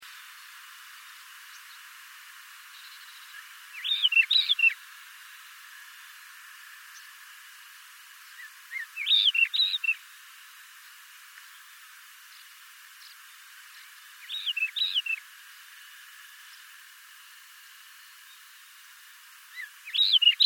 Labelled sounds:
Hume's Wheatear (Oenanthe albonigra)
- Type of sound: song
- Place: Sunub, close to Muscat, Oman
- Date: 2002-11-09